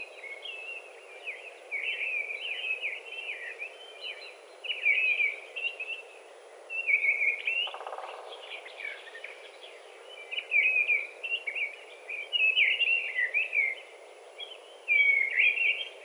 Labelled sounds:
Mistle Thrush (Turdus viscivorus)
- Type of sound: song